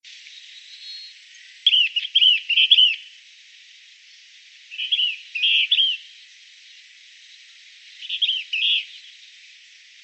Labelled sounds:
Yellow-bellied Elaenia (Elaenia flavogaster)
- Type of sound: song
- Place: El Eden (near La Tebaida), Quindio, Colombia
- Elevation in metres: 1200
- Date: 2010-06-05 09:00